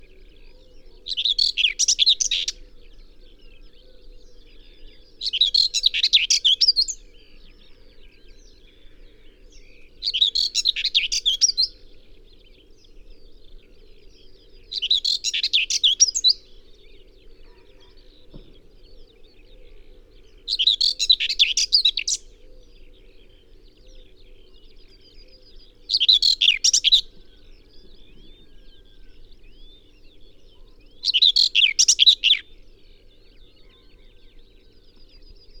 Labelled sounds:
Common Whitethroat (Curruca communis)
- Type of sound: song
- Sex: male
- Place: Ryedale District (near Helperthorpe), North Yorkshire, England, United Kingdom
- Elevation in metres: 80
- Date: 2009-05-31 06:30